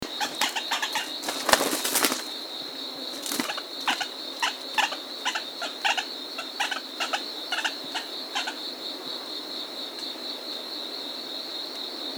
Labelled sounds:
White-backed Woodpecker (Dendrocopos leucotos)
- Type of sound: call
- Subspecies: owstoni
- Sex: male
- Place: Yuwandake area, Amami Island, Japan
- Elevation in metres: 550
- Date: 2013-06-16 09:36
- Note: Two males seen perched on opposing sides of a tree trunk (dbh c.25cm) near the ground, having a kind of "face-off", with bills pointed upwards and staying completely still between bouts of calling and rapid shuffling with wing noise towards the "opponent" This taxon is very distinctive and sometimes split as Amami or Owston's Woodpecker